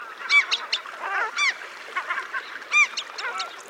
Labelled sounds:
Green Sandpiper (Tringa ochropus)
- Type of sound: flight call
- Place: Brensholmen, Tromsø, Troms, Norway
- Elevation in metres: 1
- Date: 2019-04-24 09:00